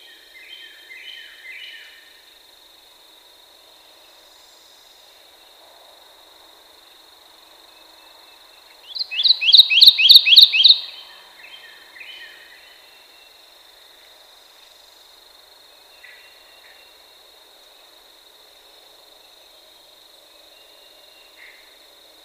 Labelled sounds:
Kentucky Warbler (Geothlypis formosa)
- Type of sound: song